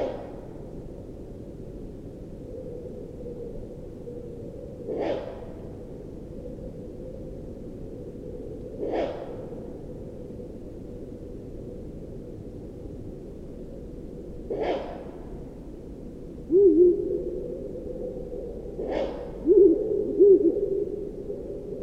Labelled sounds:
Ural Owl (Strix uralensis)